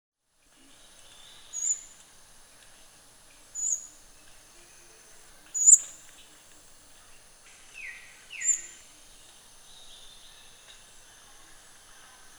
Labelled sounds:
Banggai Jungle Flycatcher (Cyornis pelingensis)
- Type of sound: call
- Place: Kokolomboi, Peleng - above village, Indonesia
- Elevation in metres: 900
- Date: 2019-12-30 08:00
- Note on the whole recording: Calls in response to playback of XC524268